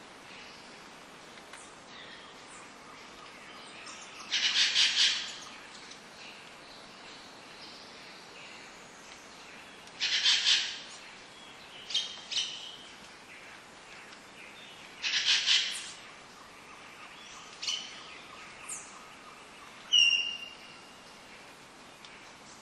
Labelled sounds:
Scaly-headed Parrot (Pionus maximiliani)